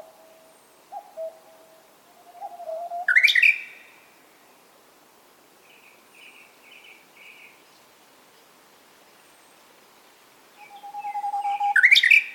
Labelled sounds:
Manchurian Bush Warbler (Horornis canturians)
- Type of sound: song